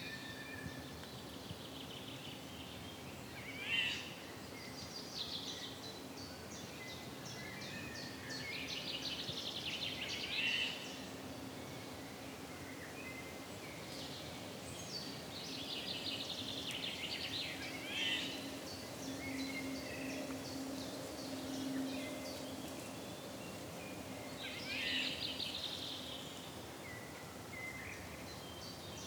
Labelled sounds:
Eurasian Golden Oriole (Oriolus oriolus)
- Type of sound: call